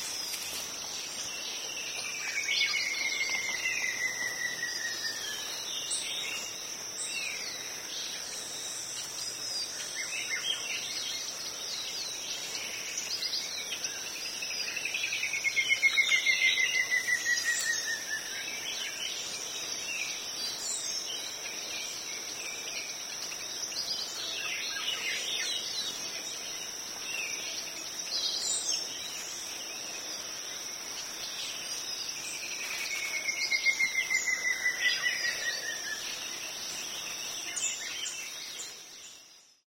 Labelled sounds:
Ivory-billed Woodcreeper (Xiphorhynchus flavigaster)